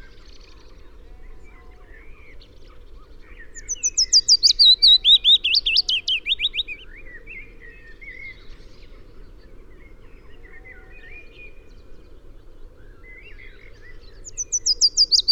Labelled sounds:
Willow Warbler (Phylloscopus trochilus)
- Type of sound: song